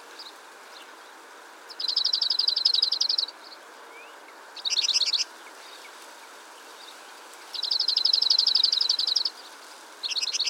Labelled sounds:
Dark-eyed Junco (Junco hyemalis)
- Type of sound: song